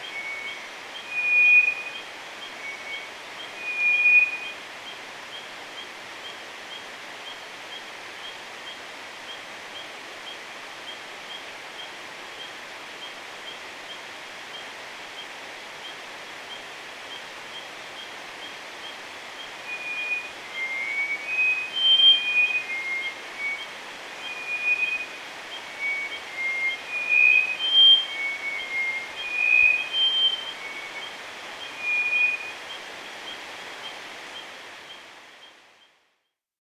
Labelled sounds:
Chestnut-breasted Wren (Cyphorhinus thoracicus)
- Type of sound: song